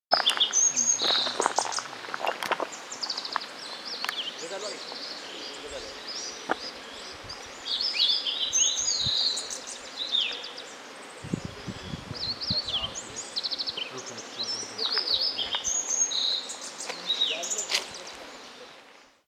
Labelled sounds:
Streaky Seedeater (Crithagra striolata)
- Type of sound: song
- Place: Harenna Forest, Bale Mountains NP, Oromia, Ethiopia
- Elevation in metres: 2300
- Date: 2018-12-02 11:10